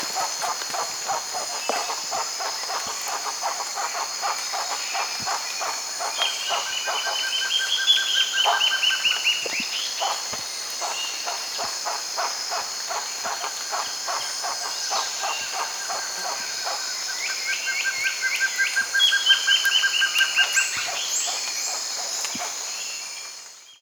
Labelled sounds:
Marail Guan (Penelope marail)
- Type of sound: call
- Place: Piste du carbet Bonaventure, French Guiana
- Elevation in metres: 110
- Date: 2020-07-22 07:00